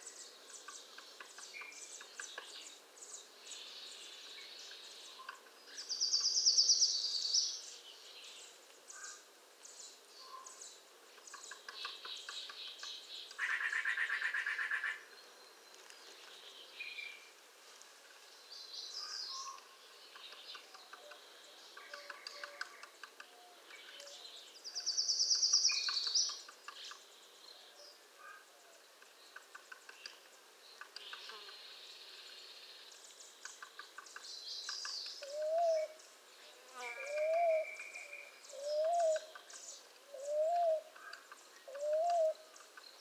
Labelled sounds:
Common Ground Dove (Columbina passerina)
- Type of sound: song